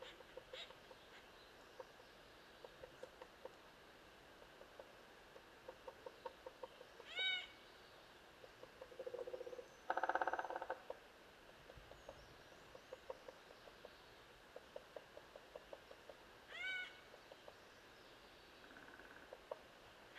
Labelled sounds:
Acorn Woodpecker (Melanerpes formicivorus)